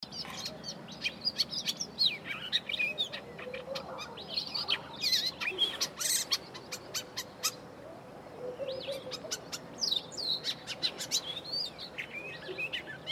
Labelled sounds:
Icterine Warbler (Hippolais icterina)
- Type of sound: song
- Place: Grahamstown, Western District, Eastern Cape, South Africa
- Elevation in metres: 600
- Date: 2018-12-20 07:00
- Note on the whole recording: Bird seen and photographed in bushes near the edge of a suburb in the early morning in mid summer. A very out of range bird for the area. Experts have confirmed this ID from this call recording and the photos